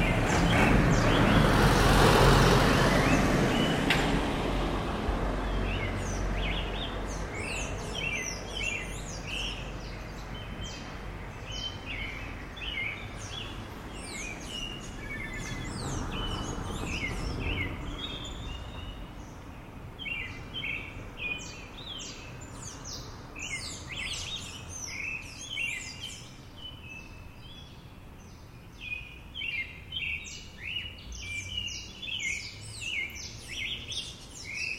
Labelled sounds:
Black-billed Thrush (Turdus ignobilis)
- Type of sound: dawn song